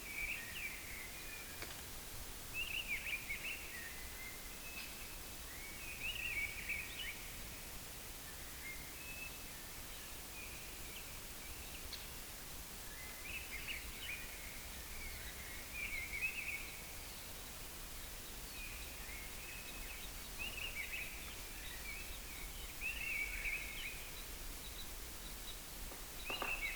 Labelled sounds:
Great Spotted Woodpecker (Dendrocopos major)
- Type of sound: drumming